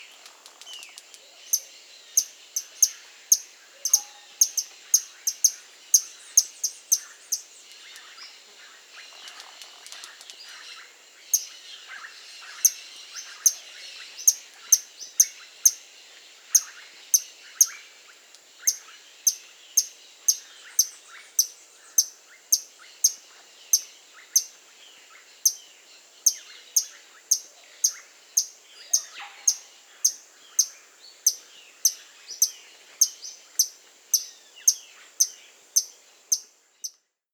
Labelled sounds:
Yellow-browed Tody-Flycatcher (Todirostrum chrysocrotaphum)
- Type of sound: call, song
- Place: Reserva Natural Palmarí, Rio Javarí, AM, Brazil
- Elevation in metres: 80
- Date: 2020-10-15 07:30